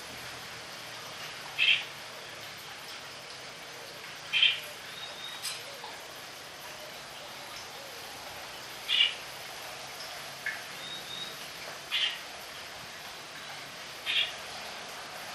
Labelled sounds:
Variable Oriole (Icterus pyrrhopterus)
- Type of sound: call